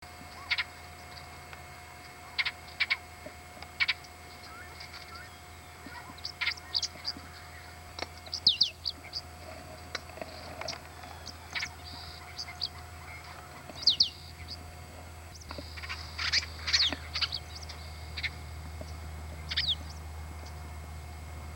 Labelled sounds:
Brown-and-yellow Marshbird (Pseudoleistes virescens)
- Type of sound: call
- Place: Vale do Canal São Gonçalo - Rio Grande, Rio Grande do Sul, Brazil
- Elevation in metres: 0
- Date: 2007-08-05 11:23